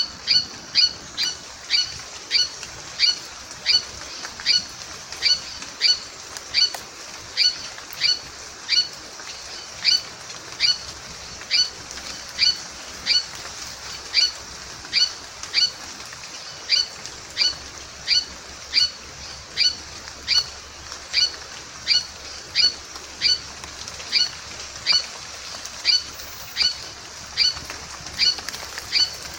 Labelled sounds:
Green Hermit (Phaethornis guy)
- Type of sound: song